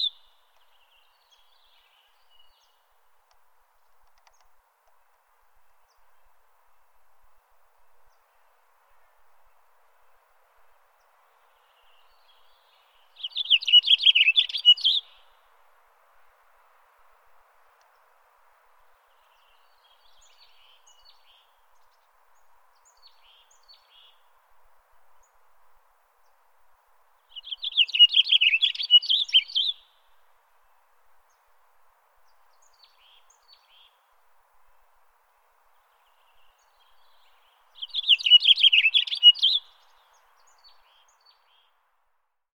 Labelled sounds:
Cassin's Finch (Haemorhous cassinii)
- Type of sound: song